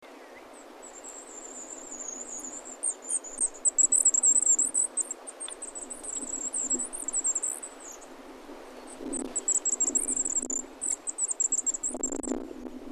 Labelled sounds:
Southern Emu-wren (Stipiturus malachurus)
- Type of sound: song
- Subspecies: westernensis
- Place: Cheyne Beach, WA, Australia
- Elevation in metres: 5
- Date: 2009-10-24